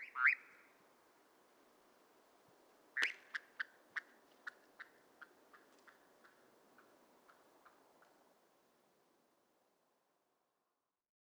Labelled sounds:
European Nightjar (Caprimulgus europaeus)